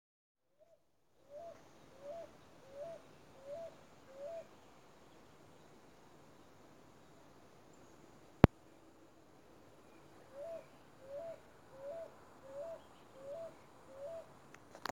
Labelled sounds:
Picui Ground Dove (Columbina picui)
- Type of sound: song
- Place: Talagante, Talagante, Región Metropolitana, Chile
- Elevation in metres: 340
- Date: 2017-12-23 15:00
- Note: Male singing for about 3 hours in the same perch